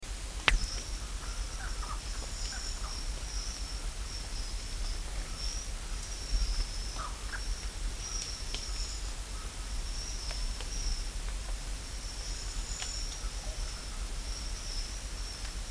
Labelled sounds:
Manu Antbird (Cercomacra manu)
- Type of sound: song
- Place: Cristalino Jungle Lodge, MT, Brazil
- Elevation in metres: 240
- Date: 2004-06-11
- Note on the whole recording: Previously published on AVoCet as AV10143. Certainty: 100%. ID determined by: not specifically indicated; recordist normally sees birds recorded and indicates if any question; distinctive. GPS: Google Earth